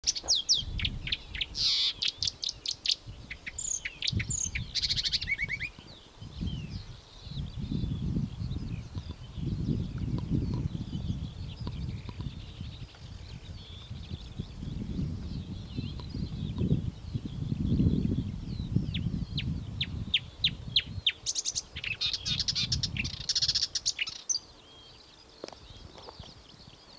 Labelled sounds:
Marsh Warbler (Acrocephalus palustris)
- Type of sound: song
- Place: Strängnäs Municipality, Södermanlands län, Sweden
- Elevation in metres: 10
- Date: 2020-05-27 7:05